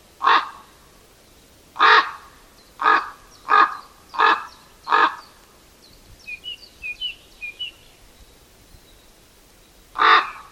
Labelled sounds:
Northern Raven (Corvus corax)
- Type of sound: call